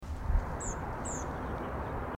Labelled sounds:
Olive-backed Pipit (Anthus hodgsoni)
- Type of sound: flight call
- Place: Beijing, Yuanmingyuan Park, China
- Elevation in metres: 50
- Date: 2022-05-15 07:00